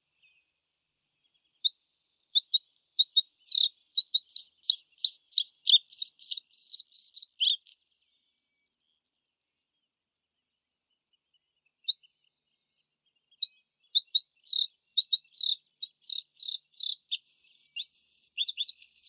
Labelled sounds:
Bluethroat (Luscinia svecica)